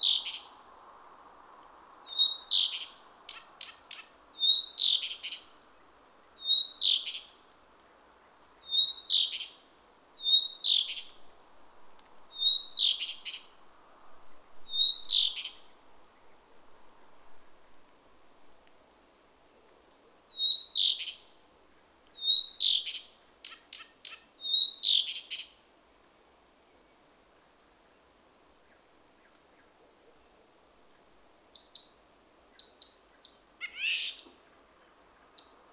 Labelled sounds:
Blyth's Reed Warbler (Acrocephalus dumetorum)